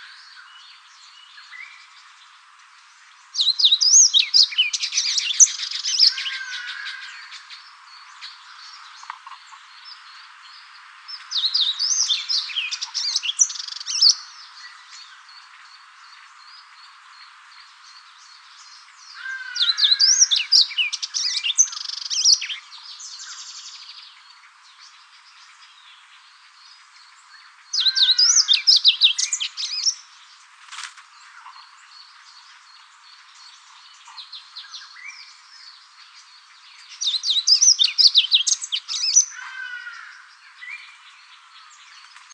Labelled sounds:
Streaky Seedeater (Crithagra striolata)
- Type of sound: song